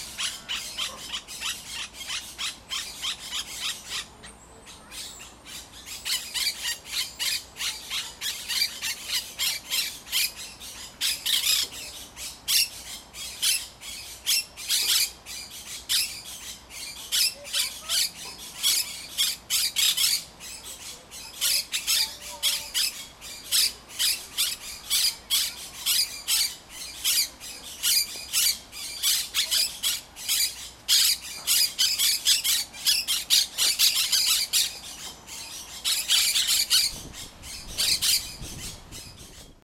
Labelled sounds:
Monk Parakeet (Myiopsitta monachus)
- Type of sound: call